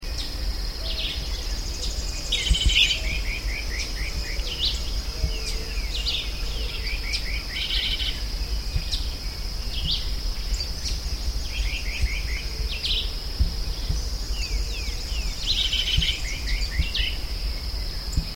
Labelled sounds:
Green-chinned Euphonia (Euphonia chalybea)
- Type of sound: song
- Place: Rio Carreiro, Serafina Corrêa, Rio Grande do Sul, Brazil
- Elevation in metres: 450
- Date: 2008-12-08